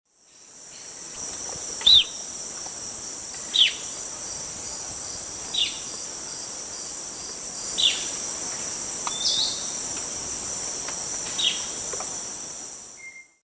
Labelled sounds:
White-bearded Manakin (Manacus manacus)
- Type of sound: call
- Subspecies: interior
- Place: Pastaza: Kapawi area, left bank Río Pastaza, Ecuador
- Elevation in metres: 250